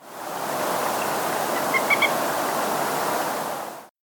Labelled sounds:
Common Moorhen (Gallinula chloropus)
- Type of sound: flight call
- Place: Hägendorf, Olten, Solothurn, Switzerland
- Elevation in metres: 500
- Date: 2017-10-10 00:27